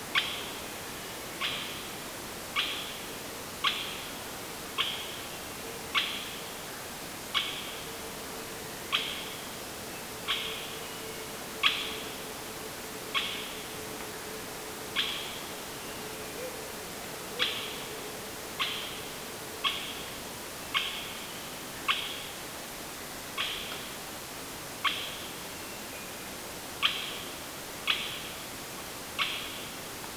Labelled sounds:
African Goshawk (Accipiter tachiro)
- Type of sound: call